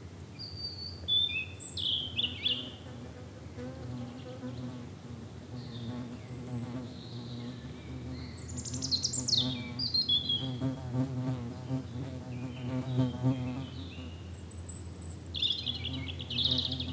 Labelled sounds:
European Robin (Erithacus rubecula)
- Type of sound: song